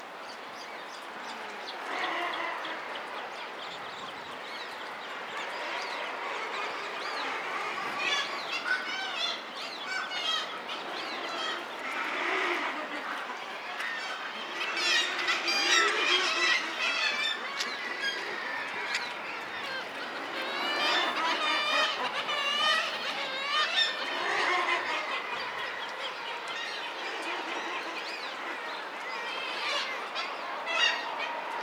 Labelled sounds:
Thick-billed Murre (Uria lomvia)
- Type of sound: call, song
- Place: Westfjords Region, Iceland
- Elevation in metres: 140
- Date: 2018-07-21 08:00